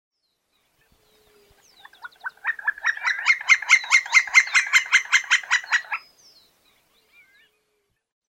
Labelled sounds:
Green-barred Woodpecker (Colaptes melanochloros)
- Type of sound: call
- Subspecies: nigroviridis
- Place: Estancia El Potrero, Gualeguaychu_Entre Rios, Argentina